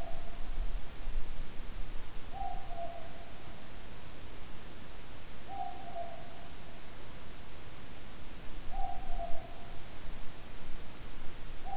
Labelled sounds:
Australian Boobook (Ninox boobook)
- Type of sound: song